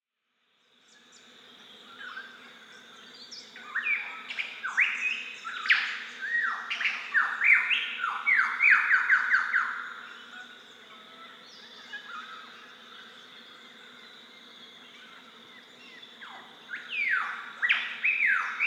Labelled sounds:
Superb Lyrebird (Menura novaehollandiae)
- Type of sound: song
- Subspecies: novaehollandiae
- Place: Coorongooba campground, Wollemi NP, New South Wales, Australia
- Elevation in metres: 280
- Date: 2019-03-04 09:30